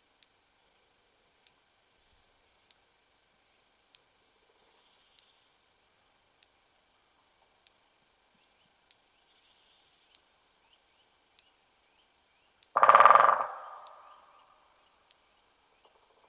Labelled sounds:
Great Spotted Woodpecker (Dendrocopos major)